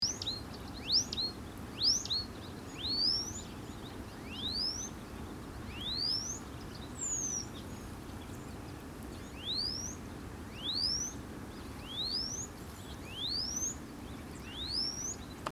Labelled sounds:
Chinese Penduline Tit (Remiz consobrinus)
- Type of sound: call
- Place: Jinshitan, Dalian, Liaoning, China
- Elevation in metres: 5
- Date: 2014-04-30 16:30